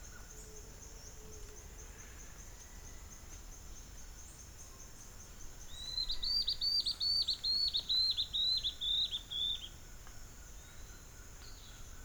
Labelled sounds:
Spotted Antbird (Hylophylax naevioides)
- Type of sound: song